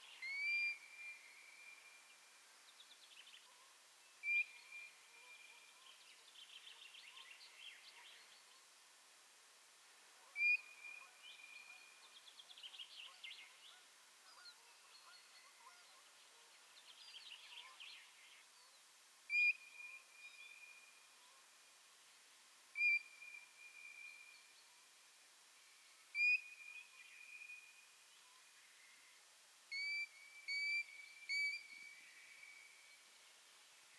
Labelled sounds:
European Golden Plover (Pluvialis apricaria)